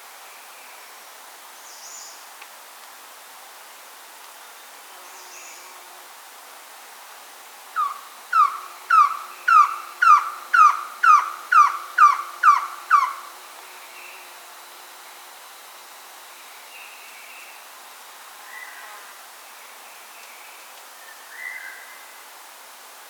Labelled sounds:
Red-headed Trogon (Harpactes erythrocephalus)
- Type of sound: song